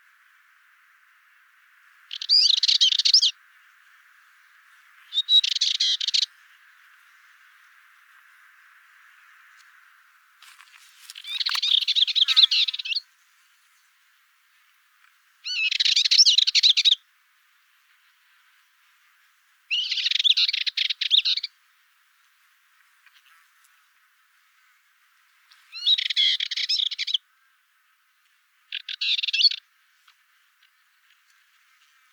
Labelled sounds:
Dartford Warbler (Curruca undata)